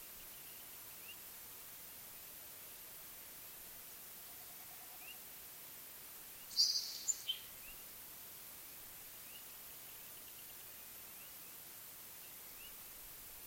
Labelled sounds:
Nelson's Sparrow (Ammospiza nelsoni)
- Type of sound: song